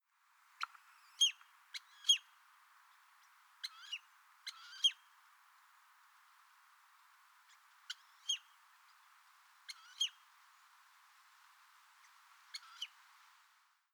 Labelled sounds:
Chilean Flicker (Colaptes pitius)
- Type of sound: call
- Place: Corel, Talca, VII Región, Chile
- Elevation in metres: 550
- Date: 2016-08-20 05:30
- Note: A group of four chilean flicker perched on the top of wood stake. One oh them emited this call when I slowly walk forward to them